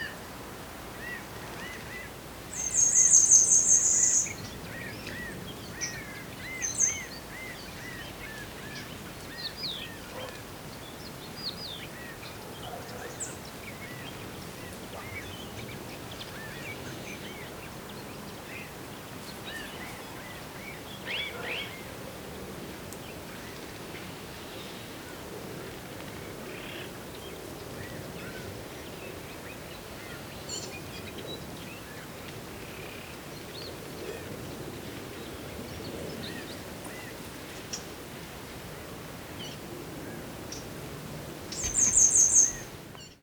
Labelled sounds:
Grey Wagtail (Motacilla cinerea)